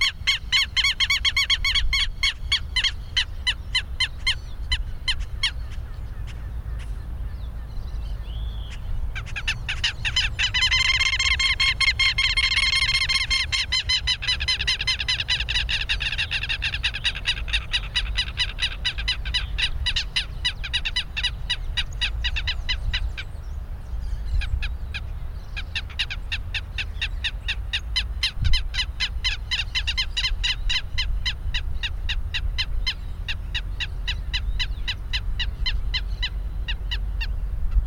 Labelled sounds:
Southern Lapwing (Vanellus chilensis)
- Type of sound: song